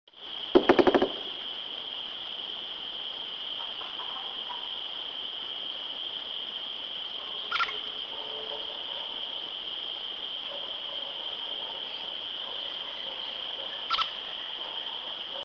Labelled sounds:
Crimson-crested Woodpecker (Campephilus melanoleucos)
- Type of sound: drumming, song
- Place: Guarani de Goiás, Guarani de Goiás, Goiás, Brazil
- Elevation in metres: 607
- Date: 2014-08-20 18:00